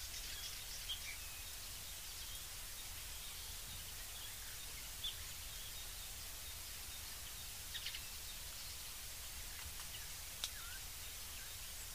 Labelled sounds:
Common Linnet (Linaria cannabina)